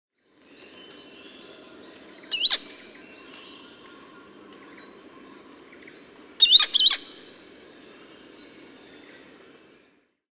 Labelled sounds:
Wallace's Hawk-Eagle (Nisaetus nanus)